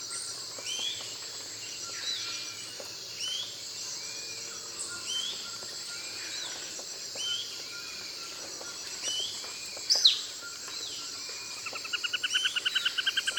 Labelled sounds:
Greyish Mourner (Rhytipterna simplex)
- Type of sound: song